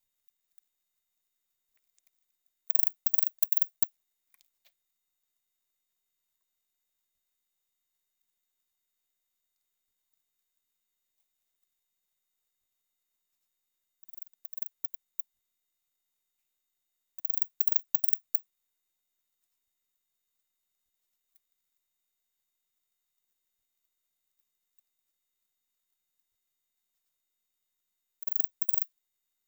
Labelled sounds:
Alpine Saw Bush-cricket (Barbitistes obtusus)
- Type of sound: calling song
- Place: Arrondissement de Nice (near Tende), Alpes-Maritimes, Provence-Alpes-Côte d'Azur, France
- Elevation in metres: 2200
- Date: 2022-08-23 10:00